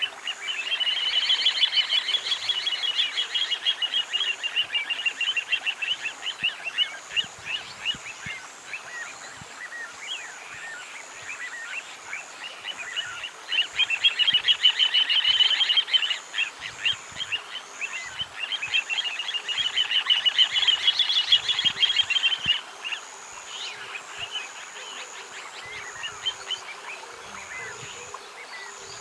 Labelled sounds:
Little Ringed Plover (Charadrius dubius)
- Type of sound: call
- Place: Sunchang, Jeollabuk-do, South Korea
- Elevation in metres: 280
- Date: 2020-06-26 18:56